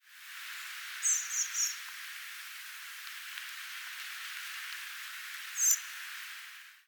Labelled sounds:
Common Blackbird (Turdus merula)
- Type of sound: nocturnal flight call
- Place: Ventotene, Provincia di Latina, Lazio, Italy
- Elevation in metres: 30
- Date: 2021-10-27 22:25